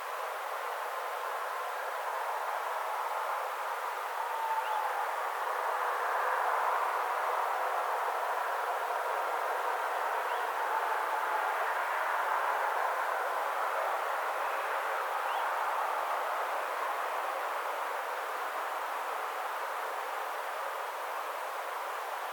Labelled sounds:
Tawny Owl (Strix aluco)
- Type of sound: song